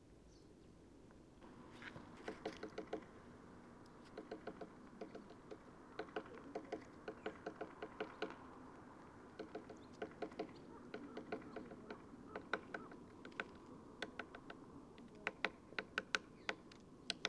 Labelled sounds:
Great Spotted Woodpecker (Dendrocopos major)